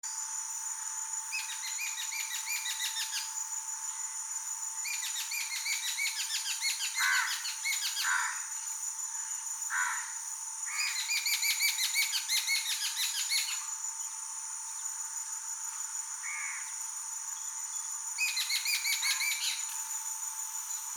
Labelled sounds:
Jungle Babbler (Argya striata)
- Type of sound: call
- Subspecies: malabarica
- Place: Bardez (near Calangute), North Goa, Goa, India
- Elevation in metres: 10
- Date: 2014-11-13 08:30